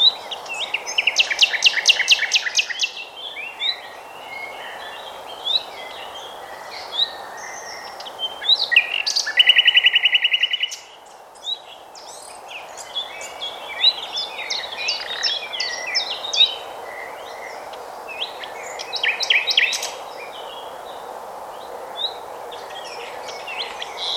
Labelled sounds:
Common Nightingale (Luscinia megarhynchos)